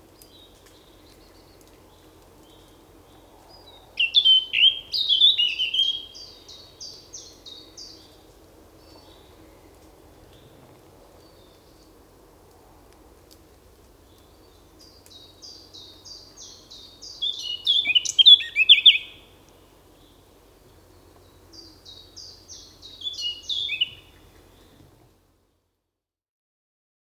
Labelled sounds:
Eurasian Blackcap (Sylvia atricapilla)
- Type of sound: song